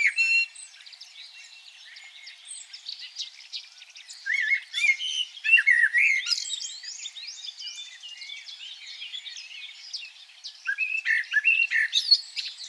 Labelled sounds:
Common Blackbird (Turdus merula)
- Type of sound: song